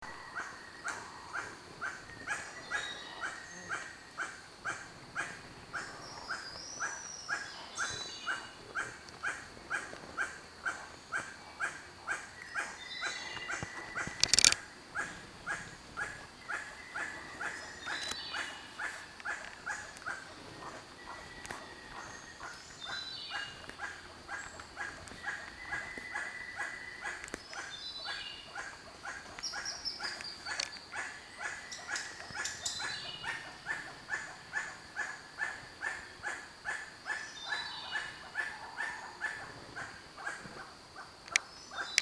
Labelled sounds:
Emerald Toucanet (Aulacorhynchus prasinus)
- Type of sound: call
- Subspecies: virescens
- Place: Parque Nacional La Muralla, Olancho, Honduras
- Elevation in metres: 900
- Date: 2016-07-30 06:00